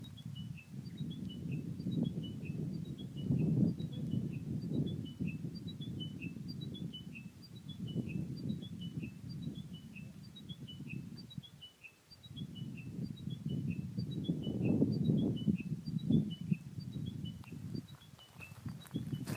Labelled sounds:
Chiming Wedgebill (Psophodes occidentalis)
- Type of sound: song
- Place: Cue, Western Australia, Australia
- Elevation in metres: 460
- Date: 2013-12-07 16:30
- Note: Calling from creekline